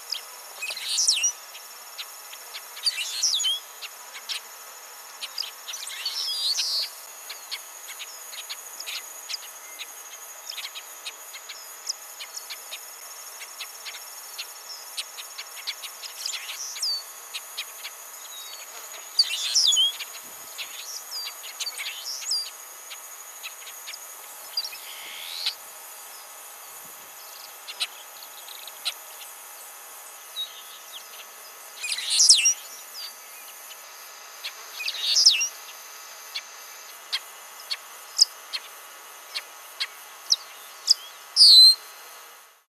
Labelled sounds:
Saffron-cowled Blackbird (Xanthopsar flavus)
- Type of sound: song